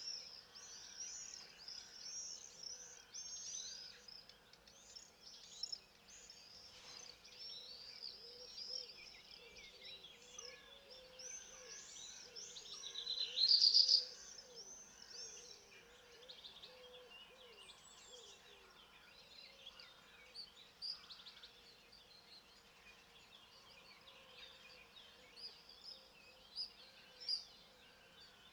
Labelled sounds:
Common Swift (Apus apus)
- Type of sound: flight call